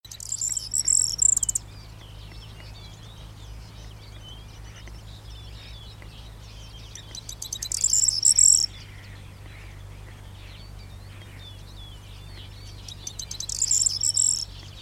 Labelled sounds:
Corn Bunting (Emberiza calandra)
- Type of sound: song
- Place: Chaves, Vila Real, Portugal
- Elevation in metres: 350
- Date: 2017-03-11 11:00